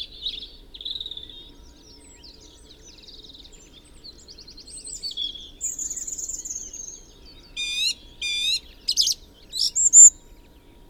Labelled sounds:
Song Thrush (Turdus philomelos)
- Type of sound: song